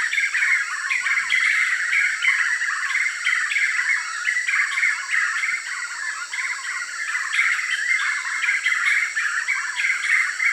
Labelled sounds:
Black-fronted Nunbird (Monasa nigrifrons)
- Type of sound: song